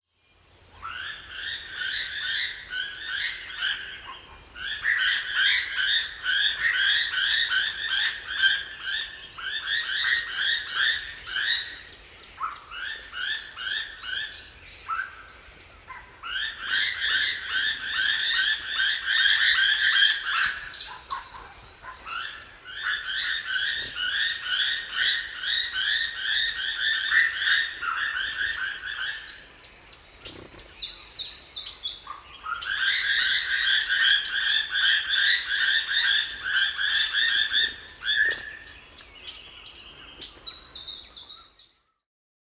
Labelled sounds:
Striated Laughingthrush (Grammatoptila striata)
- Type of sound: call
- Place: Shivapuri National Park, Kathmandu, Bagmati Province, Nepal
- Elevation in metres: 2400
- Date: 2023-03-14 08:00